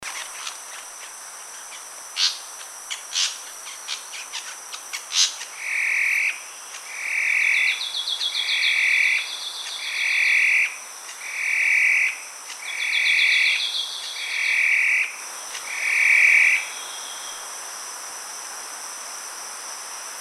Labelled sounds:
Kolombangara Monarch (Symposiachrus browni)
- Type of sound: song
- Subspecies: browni
- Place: Kolombangara, Hambere-Camp Prof route 450-600m, New Georgia Group, Western Province, Solomon Islands
- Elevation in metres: 450
- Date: 2015-09-05 11:17